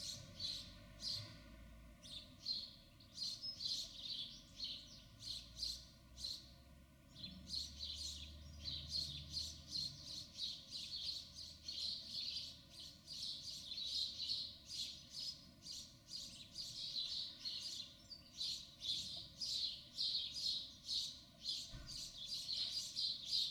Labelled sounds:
House Sparrow (Passer domesticus)